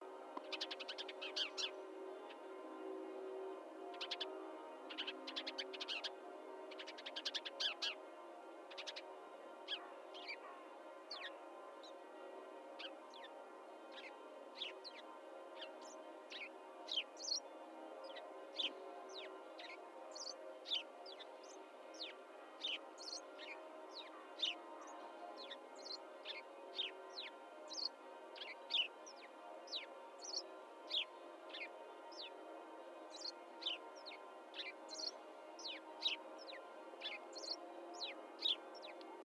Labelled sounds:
House Sparrow (Passer domesticus)
- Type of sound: call, song
- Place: Röns, Bezirk Feldkirch, Vorarlberg, Austria
- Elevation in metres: 600
- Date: 2021-02-05 15:00